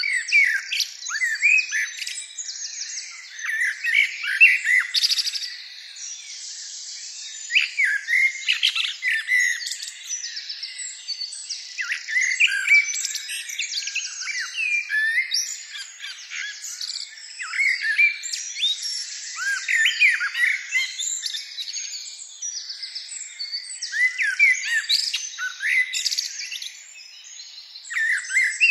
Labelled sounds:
Common Blackbird (Turdus merula)
- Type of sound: song